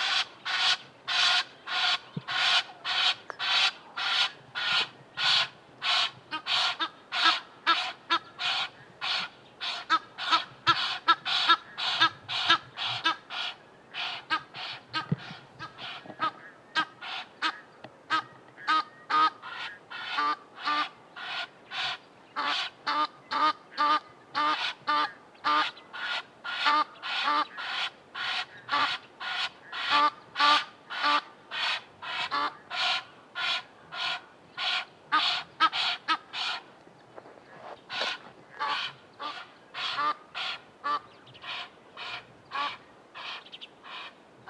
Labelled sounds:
Egyptian Goose (Alopochen aegyptiaca)